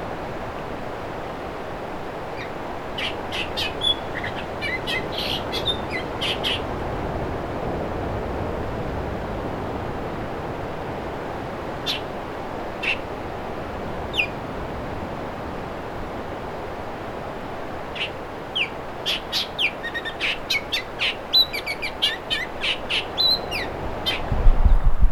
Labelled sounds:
Cook Reed Warbler (Acrocephalus kerearako)
- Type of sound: song